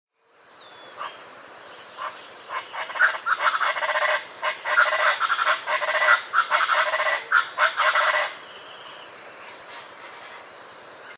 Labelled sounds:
Colombian Chachalaca (Ortalis columbiana)
- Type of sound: Call
- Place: El Encanto Lodge, Palestina, Huila, Colombia
- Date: 2021-11-17 06:00